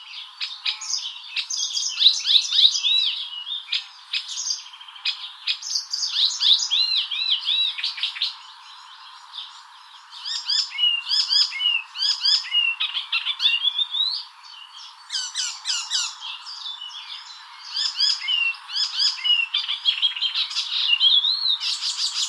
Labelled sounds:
Icterine Warbler (Hippolais icterina)
- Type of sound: song